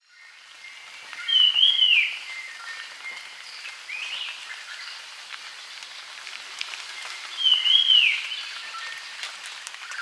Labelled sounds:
Puff-throated Babbler (Pellorneum ruficeps)
- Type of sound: song
- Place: Kaeng Krachan National Park, KM 7-12, Phetchaburi, Thailand
- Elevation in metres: 340
- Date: 2014-04-05 07:00
- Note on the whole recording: Greater Flameback call at 0:35